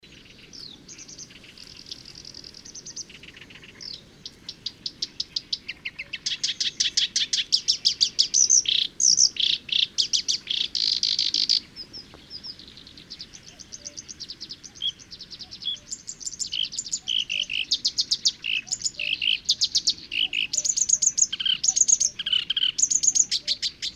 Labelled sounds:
Black-browed Reed Warbler (Acrocephalus bistrigiceps)
- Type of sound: song
- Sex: male
- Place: Buir Nuur, Mongolia
- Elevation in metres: 600
- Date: 2015-06-19 06:00